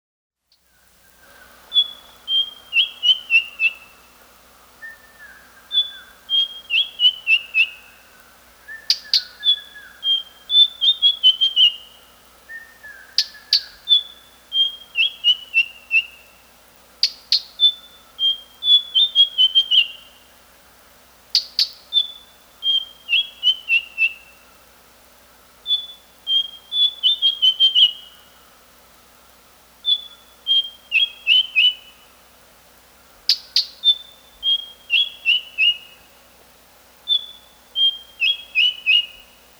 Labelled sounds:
Pale Blue Flycatcher (Cyornis unicolor)
- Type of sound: song
- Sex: male
- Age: adult
- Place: Nagarjun Forest Reserve (near Ichangunarayan), Bagmati, Central Region, Nepal
- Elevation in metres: 2000
- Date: 1990-03-18 16:00